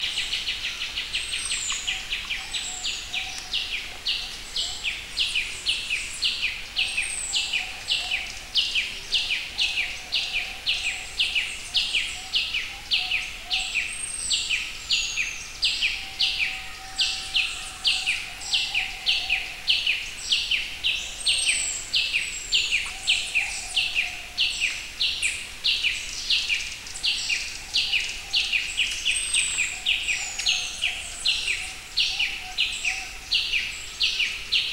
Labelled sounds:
Black-throated Shrike-Tanager (Lanio aurantius)
- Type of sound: call
- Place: Bonampak, Chiapas, Mexico
- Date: 2003-04-10 09:30
- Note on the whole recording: ID certainty 100%. (Archiv. tape 163 side B track 36 seq. A)